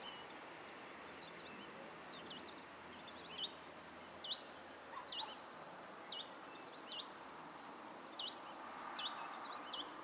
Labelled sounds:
Common Chiffchaff (Phylloscopus collybita)
- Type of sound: sweeo call